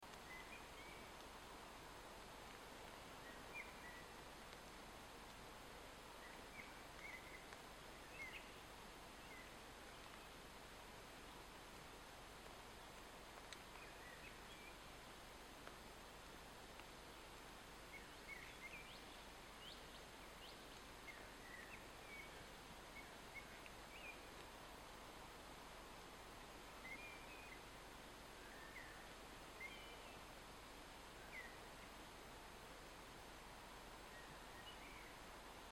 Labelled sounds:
Common Blackbird (Turdus merula)
- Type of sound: call
- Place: Naringal East, Moyne Shire, Victoria, Australia
- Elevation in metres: 90
- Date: 2017-07-08 14:00
- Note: A bird calling from forest in the rain. It sounds like a Blackbird or Bassian Thrush